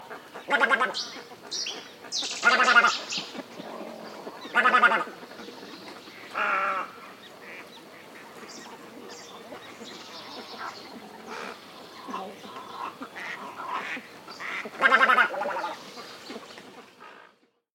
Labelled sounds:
Little Egret (Egretta garzetta)
- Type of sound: call
- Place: S´Albufera, Mallorca, Spain
- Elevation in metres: 0
- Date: 2018-04-08 09:30